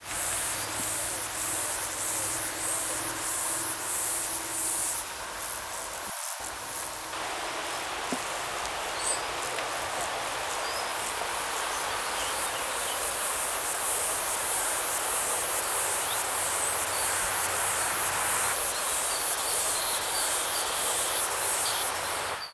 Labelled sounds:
Stripe-winged Grasshopper (Stenobothrus lineatus)
- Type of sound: calling song
- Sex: male
- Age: adult
- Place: King's Lynn and West Norfolk District (near Ashwicken), Norfolk, England, United Kingdom
- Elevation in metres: 20
- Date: 2023-08-09 11:00
- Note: Intervals edited, and lower frequencies denoised because of traffic